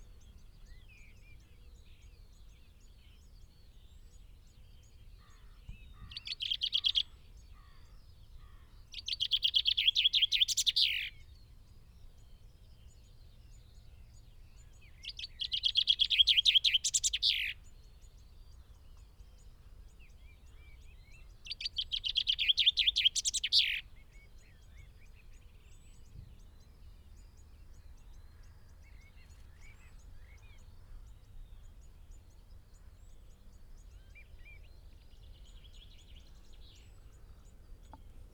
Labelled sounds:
Common Chaffinch (Fringilla coelebs)
- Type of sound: song